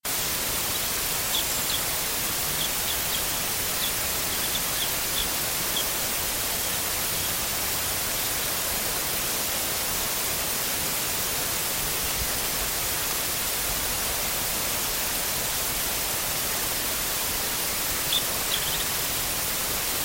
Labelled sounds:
Semipalmated Sandpiper (Calidris pusilla)
- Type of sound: call
- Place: Parker River National Wildlife Refuge, Plum Island, Essex County, Massachusetts, United States
- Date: 2015-08-15 18:50